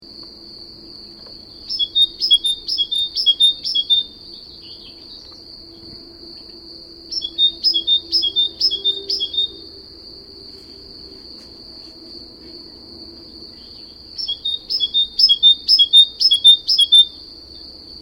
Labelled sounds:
Great Tit (Parus major)
- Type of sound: song
- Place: Tg. Mures, Transylvania, Romania
- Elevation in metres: 400
- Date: 2009-05-18 19:30